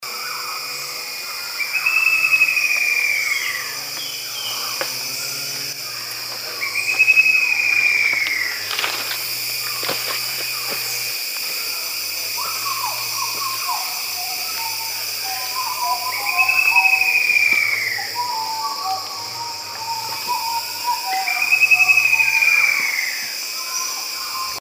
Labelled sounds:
Yellow-billed Kingfisher (Syma torotoro)
- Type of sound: song
- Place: Klasow Valley, Sorong, Papua Barat, Indonesia
- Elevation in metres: 100
- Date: 2016-10-03 08:30